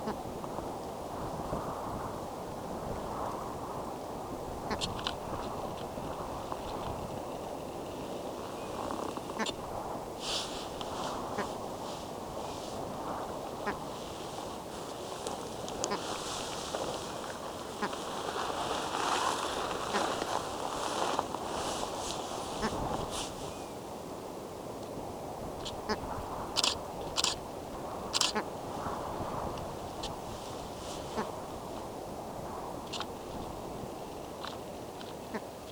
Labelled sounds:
Great Skua (Stercorarius skua)